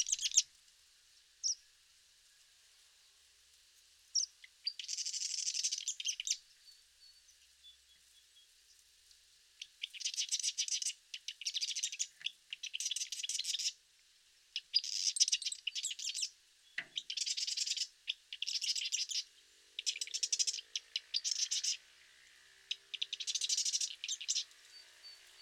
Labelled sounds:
Marsh Wren (Cistothorus palustris)
- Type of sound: alarm call